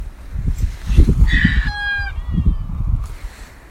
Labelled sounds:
Light-mantled Albatross (Phoebetria palpebrata)
- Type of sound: song
- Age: adult
- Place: Sourcil Noir, France
- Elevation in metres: 70
- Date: 2020-03-22 12:00
- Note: High filter pass 120Hz. Near breeding ground